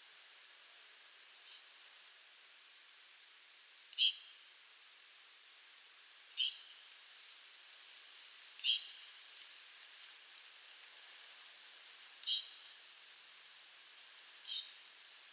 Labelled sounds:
Hooded Oriole (Icterus cucullatus)
- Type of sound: call